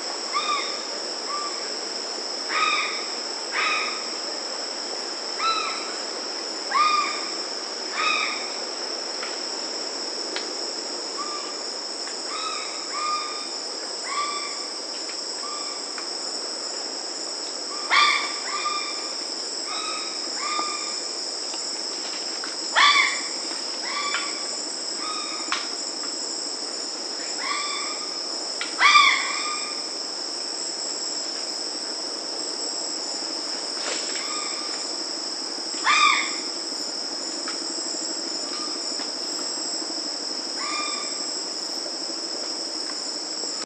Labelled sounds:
Grey Crow (Corvus tristis)
- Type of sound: call